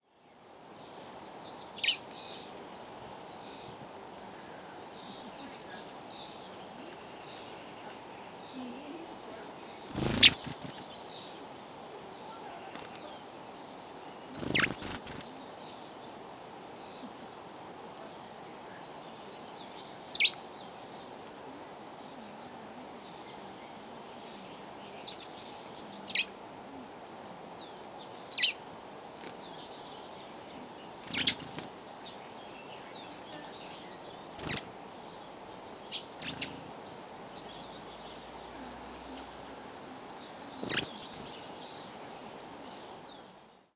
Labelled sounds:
Eurasian Tree Sparrow (Passer montanus)
- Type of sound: call
- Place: Tori, Tori Parish, Pärnu maakond, Estonia
- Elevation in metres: 20
- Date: 2023-06-25 06:00